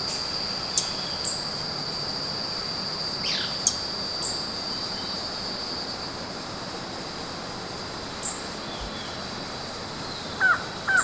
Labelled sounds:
Northern Slaty Antshrike (Thamnophilus punctatus)
- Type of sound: song